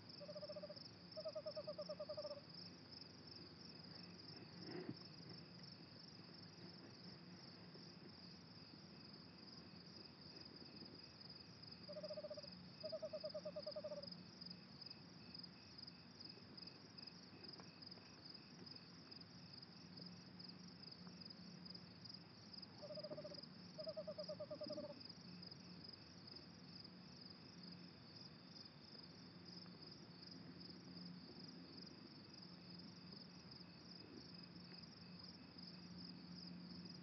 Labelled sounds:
Western Screech Owl (Megascops kennicottii)
- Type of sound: song